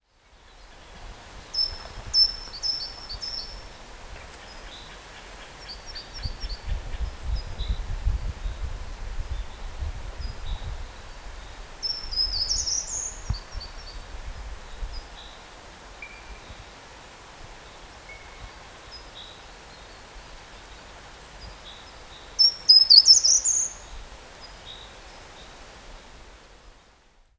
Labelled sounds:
Short-toed Treecreeper (Certhia brachydactyla)
- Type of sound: call, song
- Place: Gmina Kobiór, pszczyński, śląskie, Poland
- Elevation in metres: 260
- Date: 2019-02-17 12:30